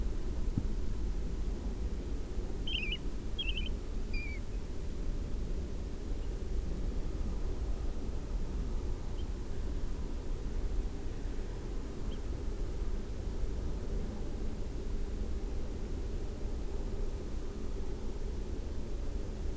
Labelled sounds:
European Golden Plover (Pluvialis apricaria)
- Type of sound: flight call
- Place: Ryedale District (near Helperthorpe), North Yorkshire, England, United Kingdom
- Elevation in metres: 80
- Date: 2011-08-25 21:06
- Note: Golden plover flight call ... not filtered ... parabolic ... background noise